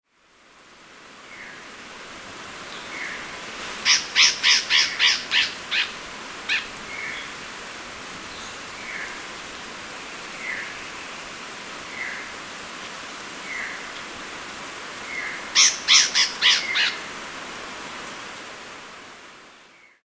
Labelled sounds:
Grey-hooded Flycatcher (Mionectes rufiventris)
- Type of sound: chamado
- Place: Pindobas IV - Alto do Ribeirãozinho, Conceicao do Castelo-ES, Espírito Santo, Brazil
- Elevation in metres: 1060
- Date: 2017-10-20 07:20